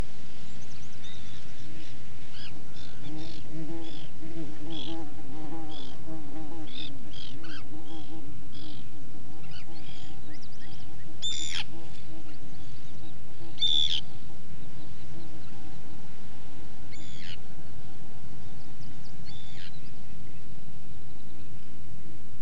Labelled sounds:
Arctic Tern (Sterna paradisaea)
- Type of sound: flight call
- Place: Carne, Wexford, County Wexford, Ireland
- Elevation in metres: 0
- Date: 2022-07-18 07:30